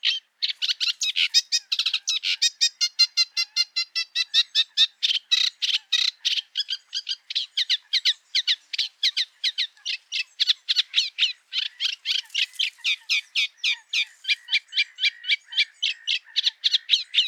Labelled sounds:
Eurasian Reed Warbler (Acrocephalus scirpaceus)
- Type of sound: song